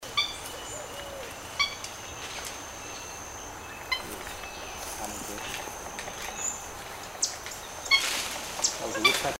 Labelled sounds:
Amerikapurpurhøne (Porphyrio martinicus)
- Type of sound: call
- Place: CATIE campus, Turrialba, Costa Rica
- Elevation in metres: 600
- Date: 2014-01-08 15:30